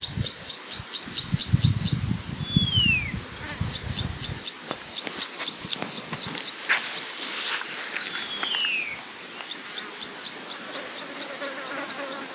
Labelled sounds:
Karoo Long-billed Lark (Certhilauda subcoronata)
- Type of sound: call
- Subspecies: subcoronata
- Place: Groblershoop, Benede Oranje, Northern Cape, South Africa
- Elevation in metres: 1000
- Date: 2014-09-20 11:35